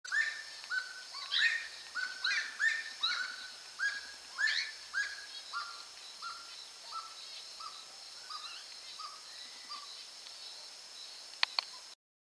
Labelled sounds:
Slaty-breasted Wood Rail (Aramides saracura)
- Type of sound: song
- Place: Belo Oriente, Minas Gerais, Brazil
- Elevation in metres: 260
- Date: 2014-02-18 11:00